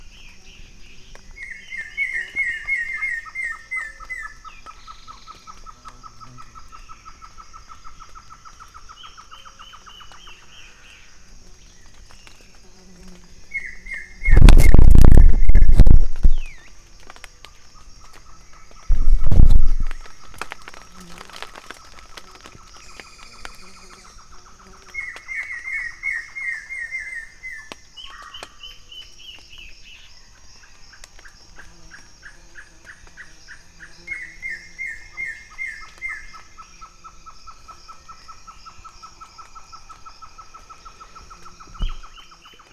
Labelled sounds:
Goeldi's Antbird (Percnostola goeldii)
- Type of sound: song
- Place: CM2, PE, Peru
- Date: 2007-11-29 05:28
- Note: track T1603. Habitat: Terra firme. Weather: ?. Perch height: 6m. Distance to observer: 1m. Id-ed by: Sight. Sex of main vocalizer: M. Number vocalizing: 1